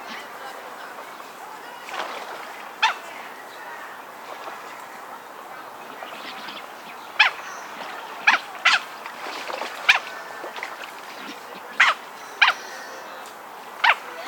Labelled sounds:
Mandarin Duck (Aix galericulata)
- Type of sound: call